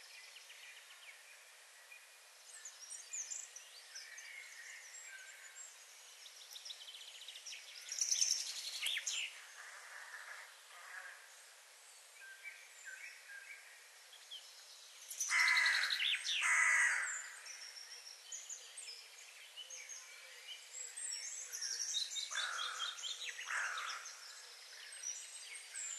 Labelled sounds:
Greater Spotted Eagle (Clanga clanga)
- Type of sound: call